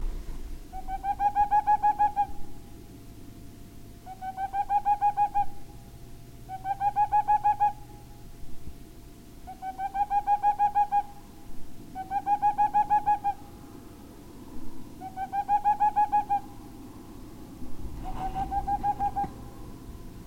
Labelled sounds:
Boreal Owl (Aegolius funereus)
- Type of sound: Song
- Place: Straumsbukta, Norway
- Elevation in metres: 15
- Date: 2009-03-26 22:00
- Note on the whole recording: Zoom H4 and Telinga Mono mic